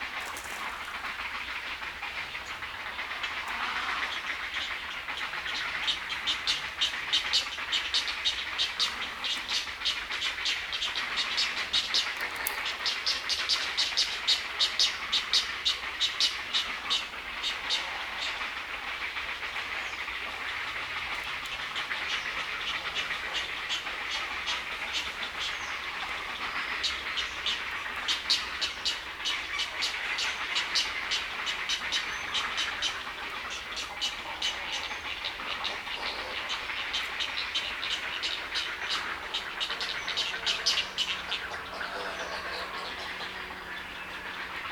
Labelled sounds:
Grey Heron (Ardea cinerea)